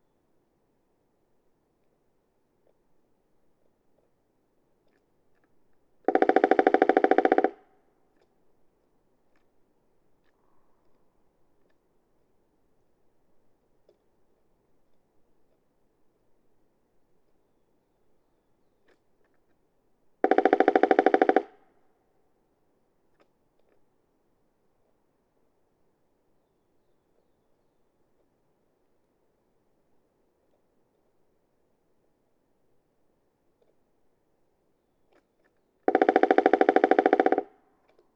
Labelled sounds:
Eurasian Three-toed Woodpecker (Picoides tridactylus)
- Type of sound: drumming